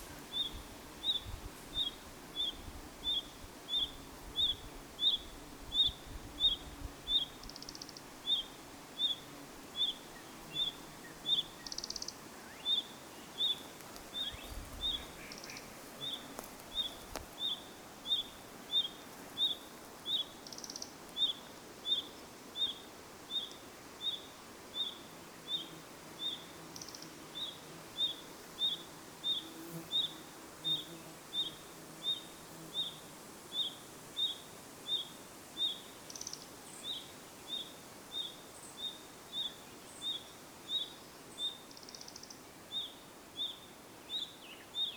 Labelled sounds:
Red-breasted Flycatcher (Ficedula parva)
- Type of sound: alarm call